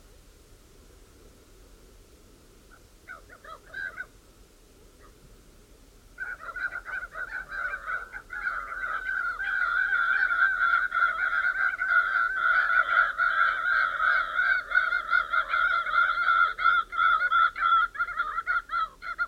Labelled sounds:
Slender-billed Gull (Chroicocephalus genei)
- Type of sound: nocturnal flight call
- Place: Hyères, Var, Provence-Alpes-Côte d'Azur, France
- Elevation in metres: 0
- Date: 2020-04-10 04:27
- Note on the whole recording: flock in fligh